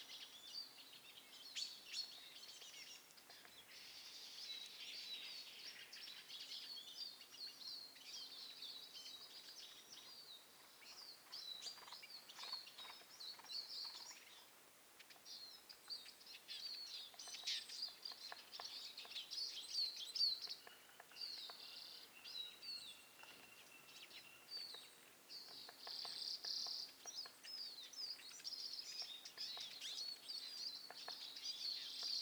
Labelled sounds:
Eurasian Siskin (Spinus spinus)